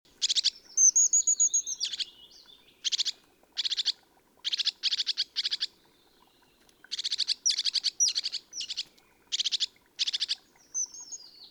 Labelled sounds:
European Crested Tit (Lophophanes cristatus)
- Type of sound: alarm call
- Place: Tivedens National Park, Västergötland, Sweden
- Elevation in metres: 170
- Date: 2012-05-13 07:56
- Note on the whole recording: Alarm from 1 pair at nest